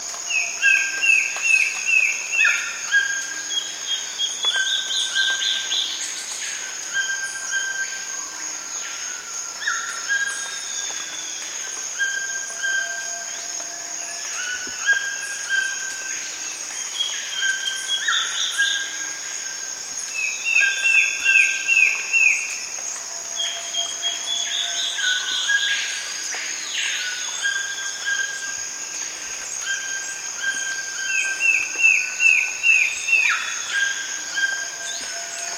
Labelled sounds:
Black-headed Antbird (Percnostola rufifrons)
- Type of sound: song
- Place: 'piste Armontabo', piste de Saut Maripa, Saint-Georges, French Guiana
- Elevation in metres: 90
- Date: 2019-01-26 07:00